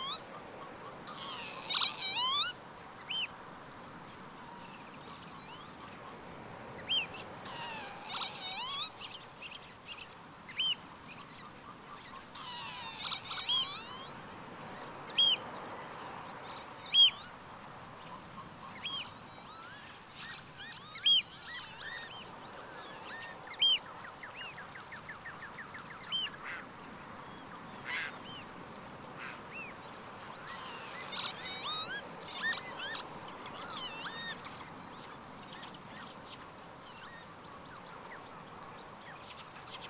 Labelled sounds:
Northern Lapwing (Vanellus vanellus)
- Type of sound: nocturnal flight call